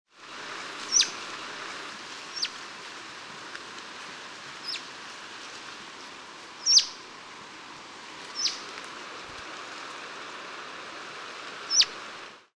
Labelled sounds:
White-breasted Cuckooshrike (Ceblepyris pectoralis)